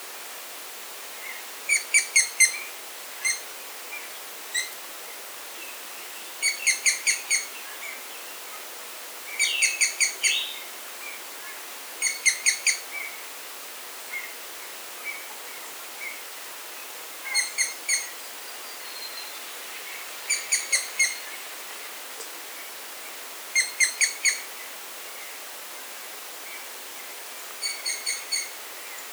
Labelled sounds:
Brown-breasted Bamboo Tyrant (Hemitriccus obsoletus)
- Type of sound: call, song
- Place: Estrada da Graciosa, Paraná state, Brazil
- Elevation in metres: 850
- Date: 2021-08-10 17:00